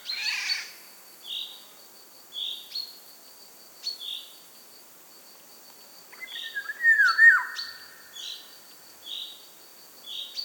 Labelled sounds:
Eurasian Golden Oriole (Oriolus oriolus)